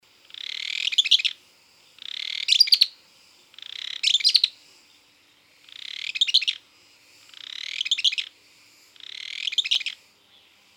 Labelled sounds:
Tawny-crowned Pygmy Tyrant (Euscarthmus meloryphus)
- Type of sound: song
- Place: Chapada dos Guimarães. Road to Água Fria., Brazil
- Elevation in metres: 380
- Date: 2000-08-31 05:49
- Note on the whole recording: cerrado - same bird as recorded in XC81555